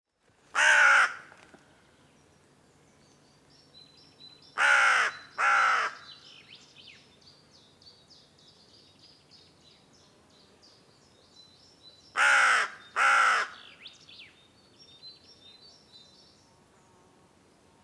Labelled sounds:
Hooded Crow (Corvus cornix)
- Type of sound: call
- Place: Darkesh, Maneh Va Samalqan, North Khorasan Province, Iran
- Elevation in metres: 1600
- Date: 2022-04-30 11:45